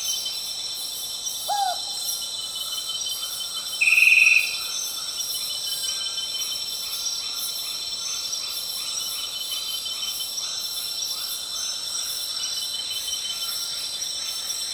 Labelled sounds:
Sunda Scops Owl (Otus lempiji)
- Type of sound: song